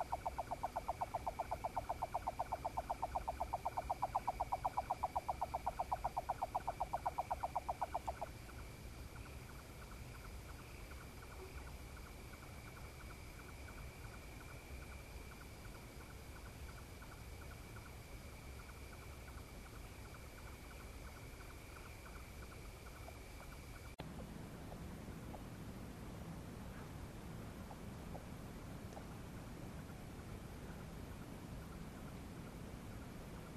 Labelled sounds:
Red-necked Nightjar (Caprimulgus ruficollis)